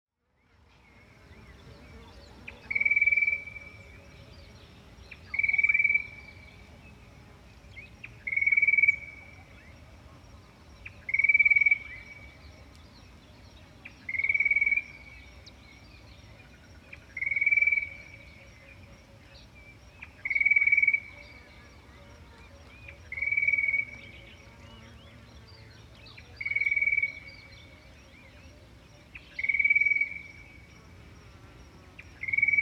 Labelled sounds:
Brubru (Nilaus afer)
- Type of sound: song
- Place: Manyeleti Game Reserve, South Africa
- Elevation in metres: 360
- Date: 2023-08-31 07:30